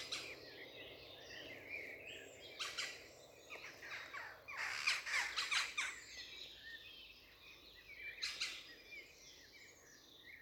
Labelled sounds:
European Green Woodpecker (Picus viridis)